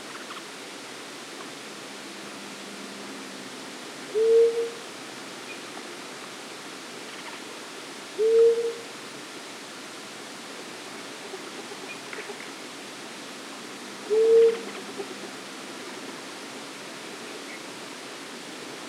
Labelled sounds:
Little Buttonquail (Turnix velox)
- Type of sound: song